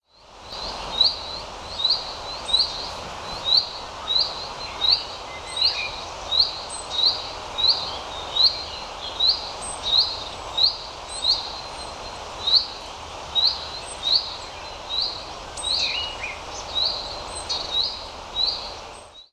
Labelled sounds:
Common Chaffinch (Fringilla coelebs)
- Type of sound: call
- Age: adult
- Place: Pontoglio, Provincia di Brescia, Lombardia, Italy
- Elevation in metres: 150
- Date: 2021-04-02 11:45